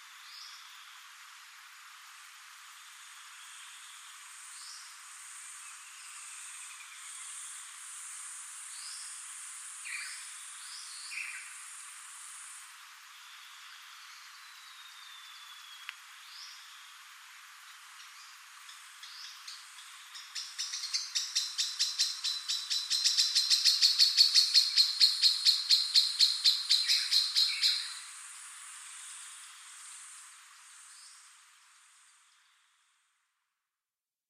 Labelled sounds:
Plain-winged Woodcreeper (Dendrocincla turdina)
- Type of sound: song